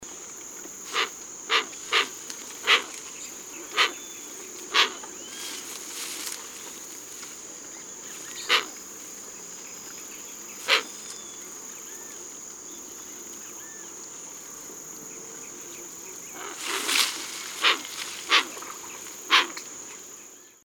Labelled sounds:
Hoatzin (Opisthocomus hoazin)
- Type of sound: call
- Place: Rio Araguaia. Caseara, Brazil
- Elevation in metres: 170
- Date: 2002-01-26 08:43